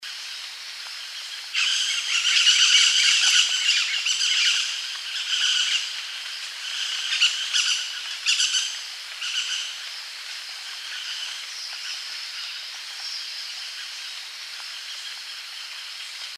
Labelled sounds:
White-eared Parakeet (Pyrrhura leucotis)
- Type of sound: flight call
- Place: Parque Nacional do Monte Pascoal, Porto Seguro, Bahia, Brazil
- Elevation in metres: 160
- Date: 2012-07-17 14:02